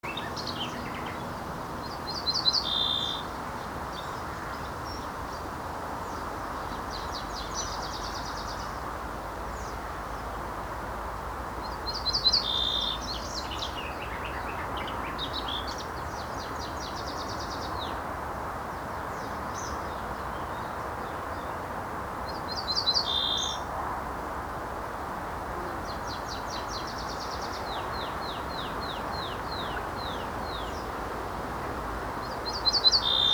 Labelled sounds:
Ortolan Bunting (Emberiza hortulana)
- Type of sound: song
- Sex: male
- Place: Cheboksary, gorod Cheboksary, Chuvashia, Russian Federation
- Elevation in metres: 150
- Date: 2015-05-31 11:00